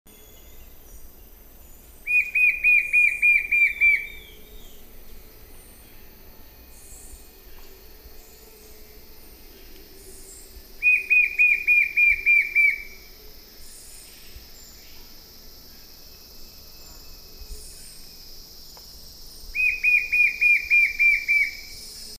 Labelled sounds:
White-shouldered Fire-eye (Pyriglena leucoptera)
- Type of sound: Song
- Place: São josé dos Campos/SP, Brazil
- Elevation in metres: 700
- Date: 2010-03-07